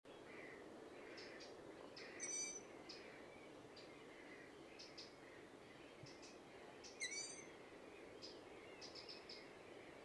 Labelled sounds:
Long-eared Owl (Asio otus)
- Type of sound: begging call, call
- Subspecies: otus
- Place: Diùranais, Cataibh, Na Gàidhealtachd, Scotland, United Kingdom
- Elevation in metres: 30
- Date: 2020-07-07 05:48